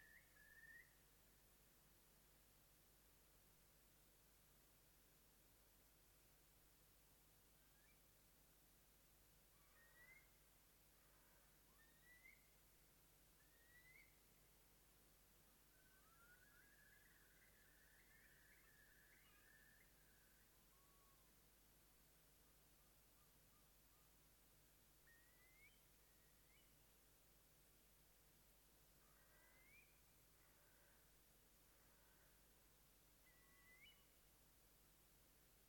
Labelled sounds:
Eurasian Curlew (Numenius arquata)